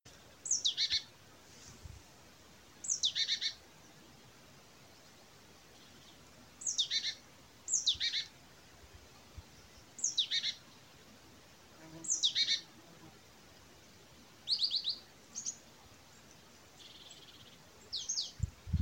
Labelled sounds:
Great Tit (Parus major)
- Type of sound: alarm call, call
- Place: Vardarac, Općina Bilje, Osječko-baranjska županija, Croatia
- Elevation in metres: 80
- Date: 2021-09-14 09:30